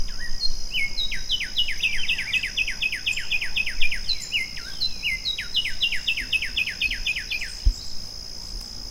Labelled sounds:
Black-striped Sparrow (Arremonops conirostris)
- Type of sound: song
- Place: Guaduas, Cundinamarca, Colombia
- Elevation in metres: 850
- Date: 2017-04-12 09:30
- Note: A male was seen and heard singing a beatiful melody perched in a exposed branch in a tree into a pasture.near to secondary vegetation . Recording distance was 5 meters